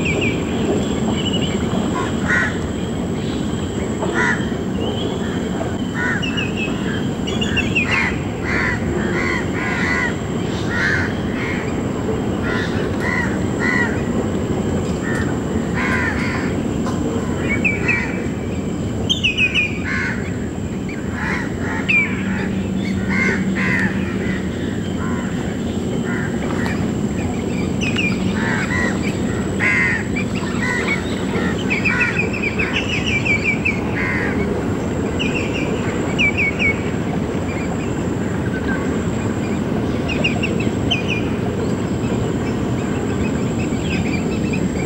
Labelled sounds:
Common Greenshank (Tringa nebularia)